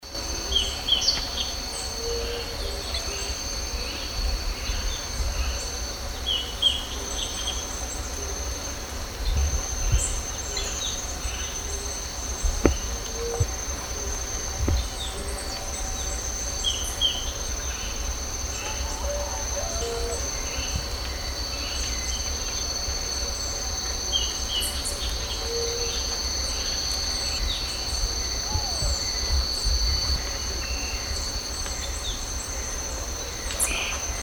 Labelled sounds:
Klages's Antbird (Drymophila klagesi)
- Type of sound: call
- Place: Bucaramanga, Santander Department, Colombia
- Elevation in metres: 1500
- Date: 2014-02-01 07:30